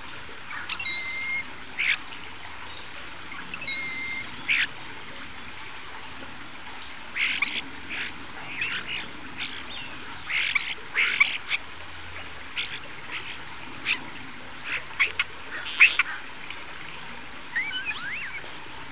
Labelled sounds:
Common Starling (Sturnus vulgaris)